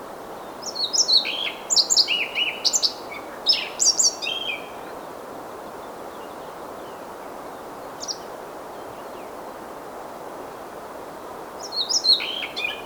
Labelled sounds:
Siberian Rubythroat (Calliope calliope)